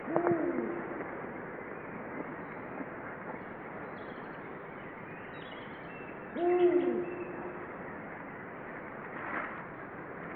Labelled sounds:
Eurasian Eagle-Owl (Bubo bubo)
- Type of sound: song
- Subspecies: bubo
- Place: Schleswig-Flensburg (near Bergenhusen), Schleswig-Holstein, Germany
- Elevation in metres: 20
- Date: 2016-04-01 20:10
- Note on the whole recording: singing male, recorded with the mic of an iPhone5, distance about 40 m. Female breeding on nearby nest